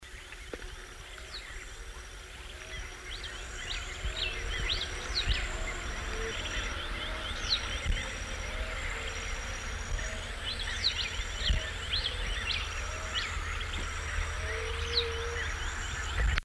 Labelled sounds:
Grey Pileated Finch (Coryphospingus pileatus)
- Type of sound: song
- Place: Sabana Grande (aprox 20 km al W de la ciudad de Riohacha), Municipio Riohacha, La Guajira, Colombia
- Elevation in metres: 3
- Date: 2000-11-01